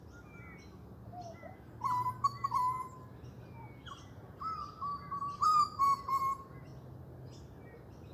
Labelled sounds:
Grey Butcherbird (Cracticus torquatus)
- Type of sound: call
- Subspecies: torquatus
- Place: Aspley, Brisbane City, Queensland, Australia
- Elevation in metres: 30
- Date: 2019-10-04 06:31
- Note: three birds calling